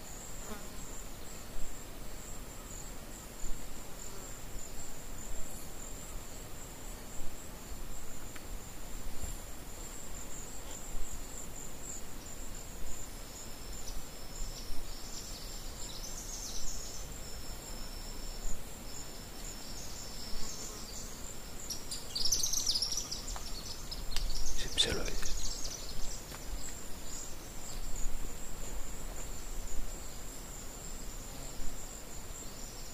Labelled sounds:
Sick's Swift (Chaetura meridionalis)
- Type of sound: song